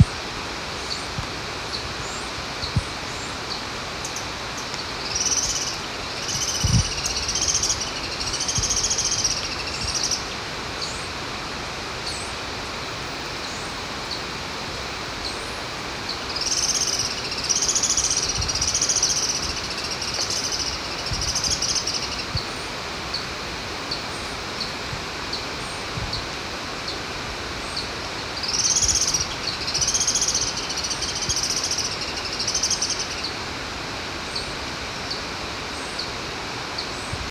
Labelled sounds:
Moss-backed Tanager (Bangsia edwardsi)
- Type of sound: song